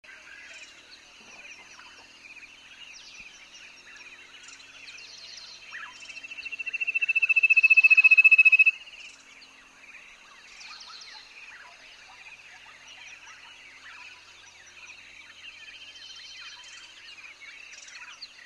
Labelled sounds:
Trilling Cisticola (Cisticola woosnami)
- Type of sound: song
- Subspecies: woosnami
- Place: Lake Mburo National Park, Uganda
- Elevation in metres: 1330
- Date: 2015-09-11 06:54